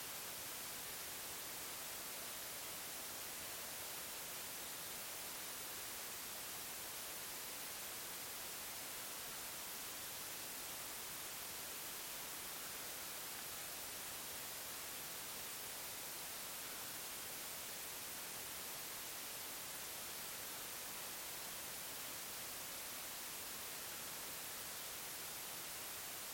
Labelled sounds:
White-crowned Wheatear (Oenanthe leucopyga)
- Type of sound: song